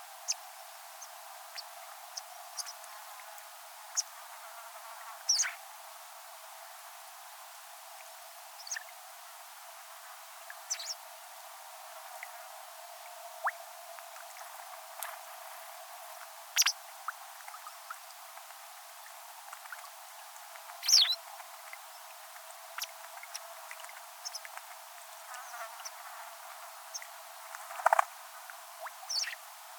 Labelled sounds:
White Wagtail (Motacilla alba)
- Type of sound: call